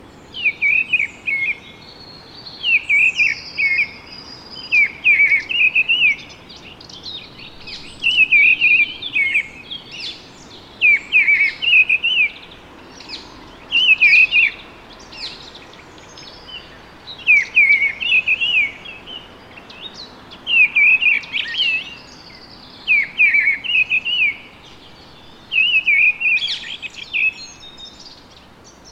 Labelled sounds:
Mistle Thrush (Turdus viscivorus)
- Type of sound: song
- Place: Great Britain (near London), Greater London, England, United Kingdom
- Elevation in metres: 70
- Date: 2021-03-17 06:51